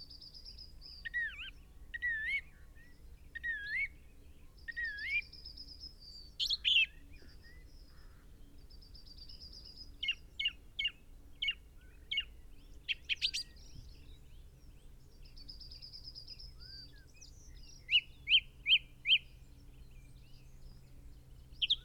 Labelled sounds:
Song Thrush (Turdus philomelos)
- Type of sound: song